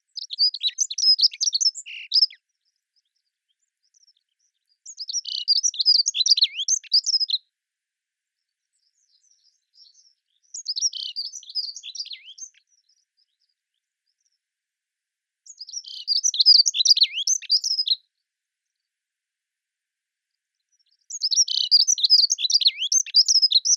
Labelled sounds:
Dunnock (Prunella modularis)
- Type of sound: song